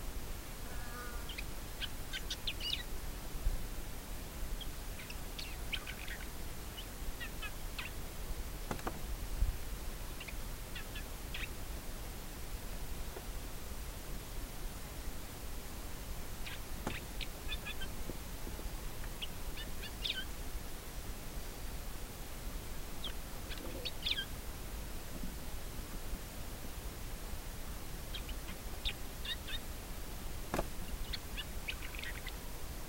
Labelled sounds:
Banded Martin (Neophedina cincta)
- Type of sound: song